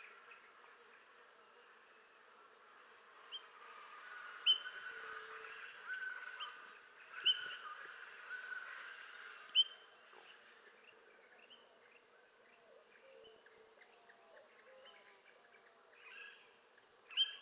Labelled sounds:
Northern Beardless Tyrannulet (Camptostoma imberbe)